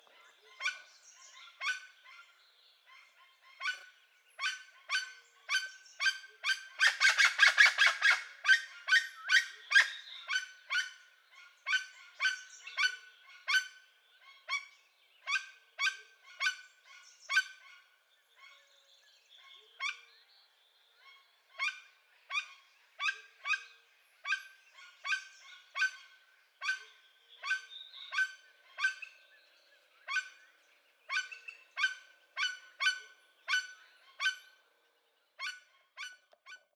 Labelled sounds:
Rufous-headed Chachalaca (Ortalis erythroptera)
- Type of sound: alarm call
- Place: Jorupe NR, Loja, Ecuador
- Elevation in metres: 650
- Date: 2022-02-25 06:30